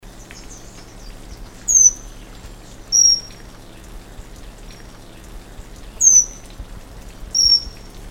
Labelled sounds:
Pygmy Cupwing (Pnoepyga pusilla)
- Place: Yongkola Highway at 1900m, Bhutan
- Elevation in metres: 1900
- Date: 2019-05-05 07:00